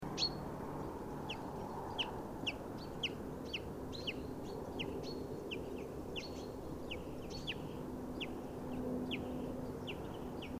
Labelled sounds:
Common Chaffinch (Fringilla coelebs)
- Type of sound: call, flight call
- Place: El Bruc, Anoia, Catalunya, Spain
- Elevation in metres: 600
- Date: 2016-01-24 09:46